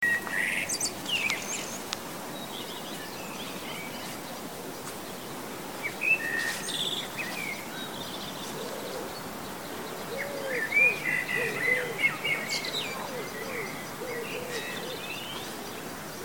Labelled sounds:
Common Blackbird (Turdus merula)
- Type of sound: song
- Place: Saint-Jean-de-la-Ruelle, Loiret, Centre, France
- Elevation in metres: 100
- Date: 2015-05-22 08:30
- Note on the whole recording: I normalized the audio. There are many trees around, the bird is usually singing up in a tree. It tends repeat the melody at 34-35 seconds, 44 seconds, and 49-50 seconds